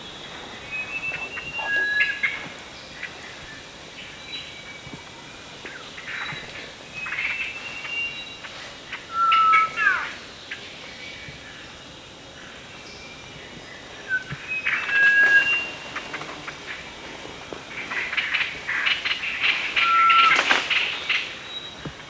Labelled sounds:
Brown Illadopsis (Illadopsis fulvescens)
- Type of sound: song
- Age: adult
- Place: Kakamega Forest Reserve, Kenya
- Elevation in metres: 1600
- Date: 2023-06-05 07:00